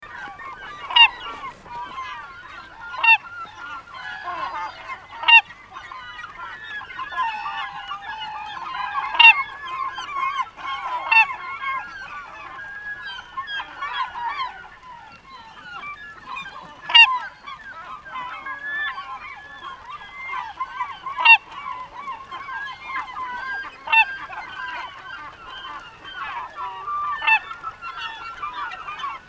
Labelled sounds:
Glaucous Gull (Larus hyperboreus)
- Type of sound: call
- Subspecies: barrovianus
- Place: Nome City Dump, Nome Census Area, Alaska, United States
- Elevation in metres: 50
- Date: 2013-05-22 11:00
- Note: natural vocalizations; in this cut the gulls at the dump were more dispersed, and the focus is on a second cycle bird giving single note calls